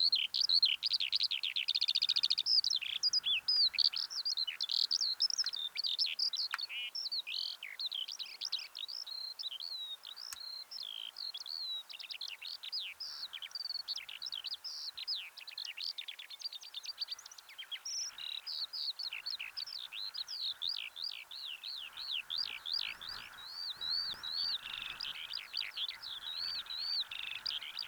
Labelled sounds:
Eurasian Skylark (Alauda arvensis)
- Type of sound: song